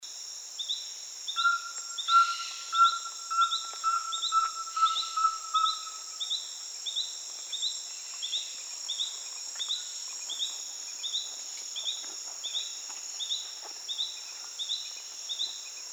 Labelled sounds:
Rusty-belted Tapaculo (Liosceles thoracicus)
- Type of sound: song
- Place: Portillo, S of Iberia, Madre de Dios, Peru
- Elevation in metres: 300
- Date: 2011-11-16 08:55
- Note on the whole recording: Response to whistled imitation by a bird (unseen at time of recording) on ground in moderately dense understory in terra firme forest gully (no Guadua present)